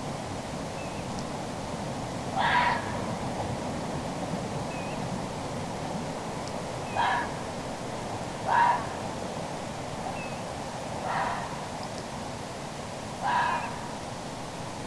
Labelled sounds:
Common Ringed Plover (Charadrius hiaticula)
- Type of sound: nocturnal flight call